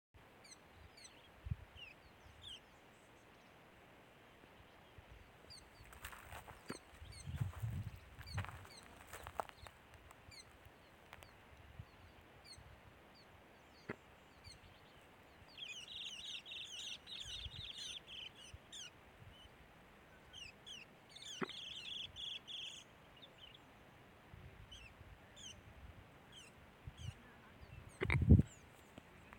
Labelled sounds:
Grey-capped Social Weaver (Pseudonigrita arnaudi)
- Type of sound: call
- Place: Satao Elerai camp Amboseli Np, Kenya
- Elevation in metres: 1500
- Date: 2020-07-15 10:46
- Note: several individuals near the nest site